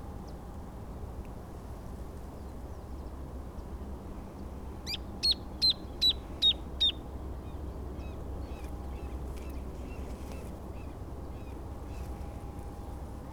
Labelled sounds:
Freckle-breasted Thornbird (Phacellodomus striaticollis)
- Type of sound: song